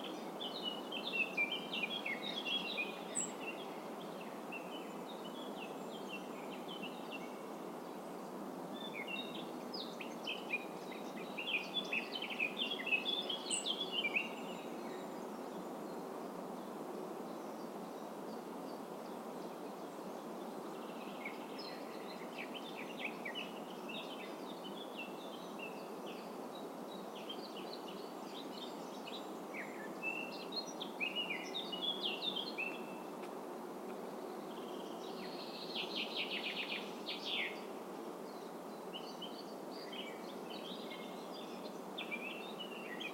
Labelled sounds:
Eurasian Blackcap (Sylvia atricapilla)
- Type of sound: song